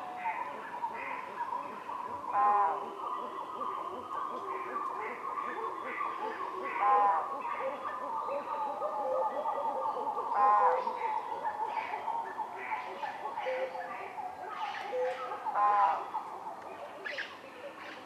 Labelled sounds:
Broad-billed Motmot (Electron platyrhynchum)
- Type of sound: song